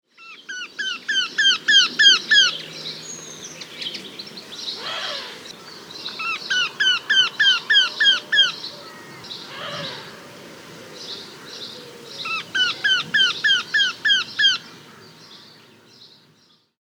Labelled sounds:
Eurasian Wryneck (Jynx torquilla)
- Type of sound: song
- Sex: female
- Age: adult
- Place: Chassey, Côte-d'Or, Bourgogne-Franche-Comté, France
- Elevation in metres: 311
- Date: 2020-04-16 08:58
- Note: Female song slower than male